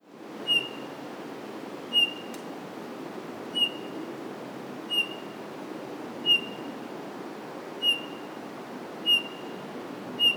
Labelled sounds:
Eurasian Bullfinch (Pyrrhula pyrrhula)
- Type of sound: call
- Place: Saint-Aventin, Haute-Garonne, Occitanie, France
- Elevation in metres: 1200
- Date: 2018-06-09 17:20